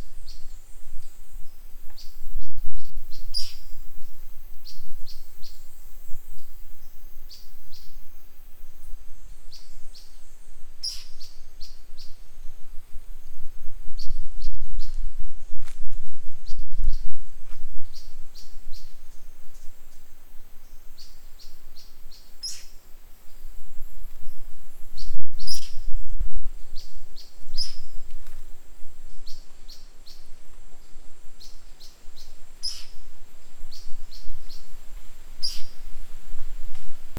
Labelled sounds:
Plain-brown Woodcreeper (Dendrocincla fuliginosa)
- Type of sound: song